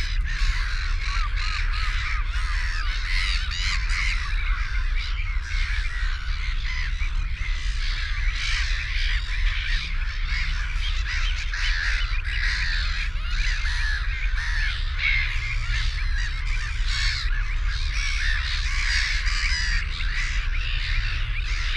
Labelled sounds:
Black-headed Gull (Chroicocephalus ridibundus)
- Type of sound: call